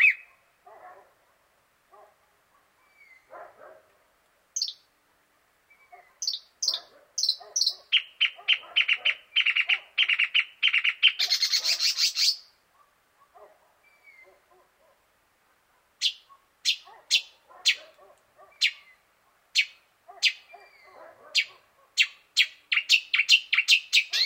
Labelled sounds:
Marsh Warbler (Acrocephalus palustris)
- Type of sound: song